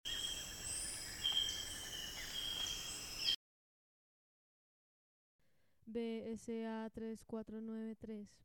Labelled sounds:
Greyish Mourner (Rhytipterna simplex)
- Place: PNN Chiribiquete, cuñaré, Colombia
- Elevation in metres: 350
- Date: 2000-01-11